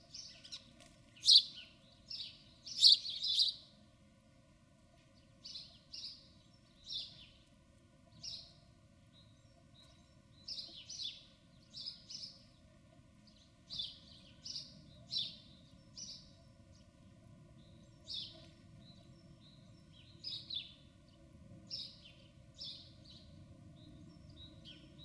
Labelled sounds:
House Sparrow (Passer domesticus)